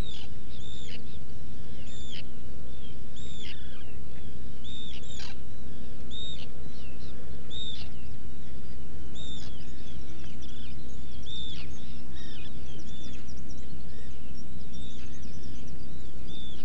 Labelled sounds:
Arctic Tern (Sterna paradisaea)
- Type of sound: flight call